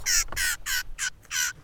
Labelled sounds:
Eurasian Reed Warbler (Acrocephalus scirpaceus)
- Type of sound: alarm call, call
- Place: Grenen, Skagen, Frederikshavn Municipality, North Denmark Region, Denmark
- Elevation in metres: 0
- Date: 2022-08-18 08:30
- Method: in the hand
- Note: Call in hand while ringing. sex & age missing